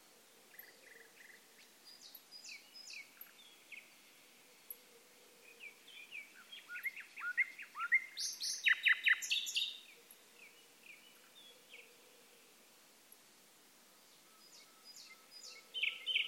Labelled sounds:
Common Nightingale (Luscinia megarhynchos)
- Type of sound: song